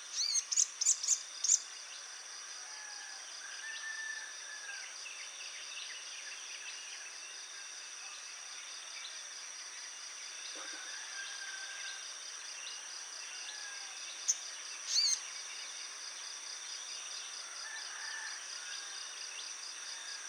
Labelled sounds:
Olive-backed Sunbird (Cinnyris jugularis)
- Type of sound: song